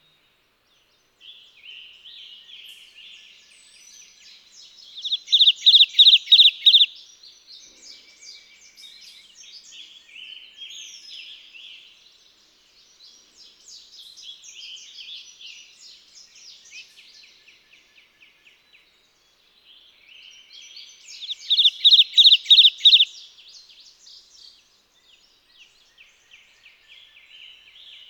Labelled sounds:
Kentucky Warbler (Geothlypis formosa)
- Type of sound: song